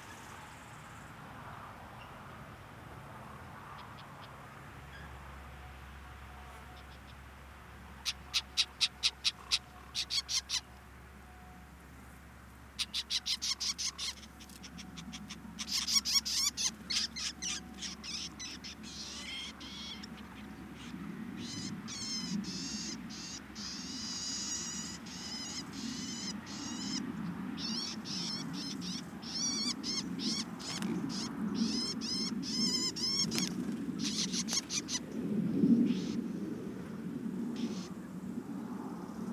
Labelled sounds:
Red-backed Shrike (Lanius collurio)